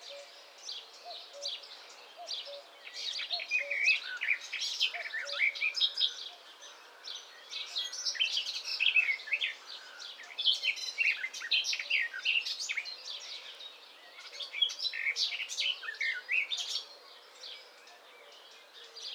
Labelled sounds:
Garden Warbler (Sylvia borin)
- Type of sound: song